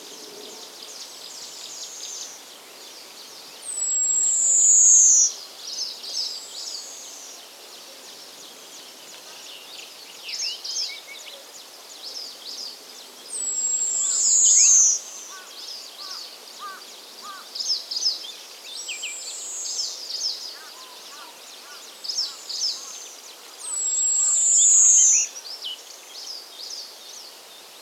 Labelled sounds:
Hume's Leaf Warbler (Phylloscopus humei)
- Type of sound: song